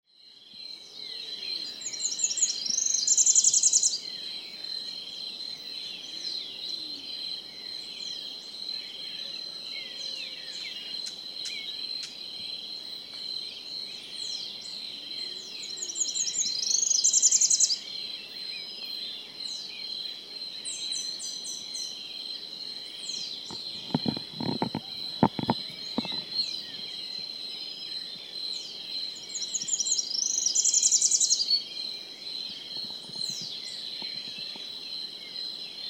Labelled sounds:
Tropical Parula (Setophaga pitiayumi)
- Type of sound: song
- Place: Zumba - Zamora-Chinchipe (Sector Mirador), Ecuador
- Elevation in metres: 1800
- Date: 2016-02-16 07:00